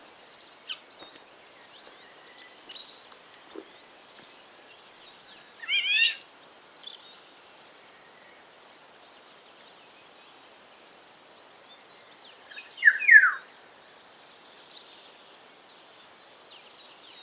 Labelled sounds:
Eurasian Golden Oriole (Oriolus oriolus)